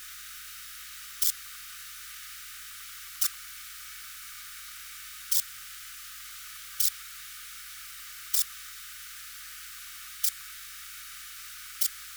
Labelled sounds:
Maquis Bush-cricket (Rhacocleis silvestrii)
- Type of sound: calling song